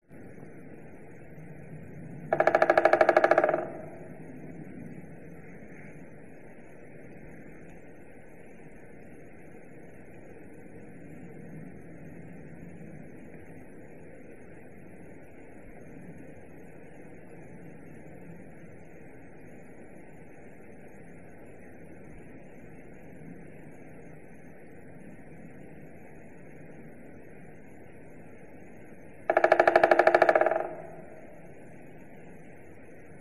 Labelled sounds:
Eurasian Three-toed Woodpecker (Picoides tridactylus)
- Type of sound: drumming
- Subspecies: alpinus
- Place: Habkern BE, Switzerland
- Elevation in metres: 1500
- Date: 2013-04-15 10:00